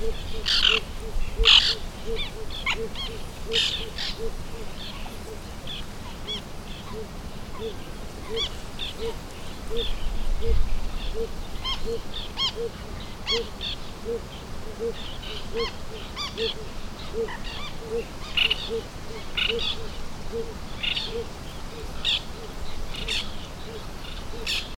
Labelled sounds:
Von Schrenck's Bittern (Ixobrychus eurhythmus)
- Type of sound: song